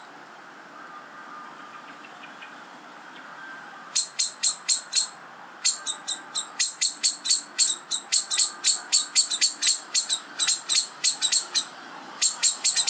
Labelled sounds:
Common Blackbird (Turdus merula)